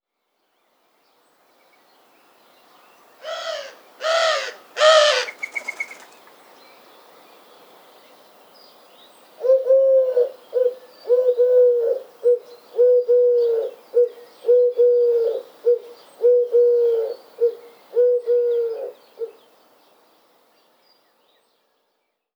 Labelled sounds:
Eurasian Collared Dove (Streptopelia decaocto)
- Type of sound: flight call, song
- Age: adult
- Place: Ida Gerhard, Netherlands
- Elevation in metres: 10
- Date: 2023-05-23 05:46